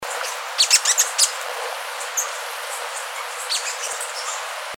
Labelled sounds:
Fawn-breasted Brilliant (Heliodoxa rubinoides)
- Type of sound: call, chase call
- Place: Cabañas San Isidro, Cosanga, Napo, Ecuador
- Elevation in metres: 2130
- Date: 2009-07-11 12:30